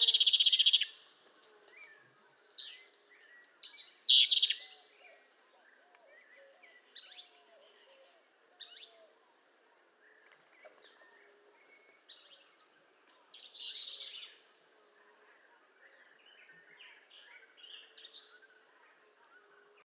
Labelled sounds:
Thick-billed Kingbird (Tyrannus crassirostris)
- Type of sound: call